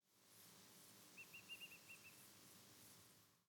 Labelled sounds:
Eurasian Whimbrel (Numenius phaeopus)
- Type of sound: nocturnal flight call
- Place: AWAGNE Centre (near Dinant), Namur, Région Wallonne, Belgium
- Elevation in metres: 280
- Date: 2022-08-19 04:30